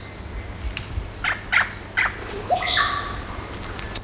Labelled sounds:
Russet-backed Oropendola (Psarocolius angustifrons)
- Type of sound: call
- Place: Pantiacolla Lodge, Madre de Dios, Peru
- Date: 2001-10-09
- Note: three calls + song. Habitat: Evergreen lowland forest, Seasonally flooded forest, Forest edge. Ref: PC12B603